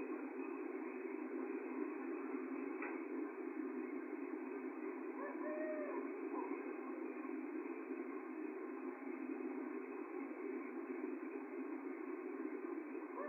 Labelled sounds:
Eurasian Collared Dove (Streptopelia decaocto)
- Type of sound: song